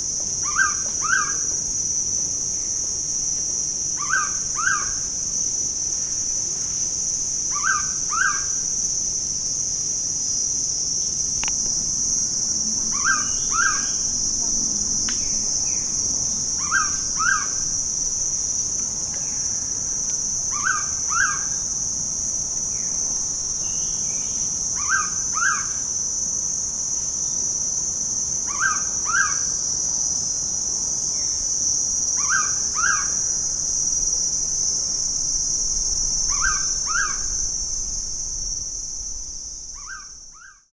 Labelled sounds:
Mangrove Pitta (Pitta megarhyncha)
- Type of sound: song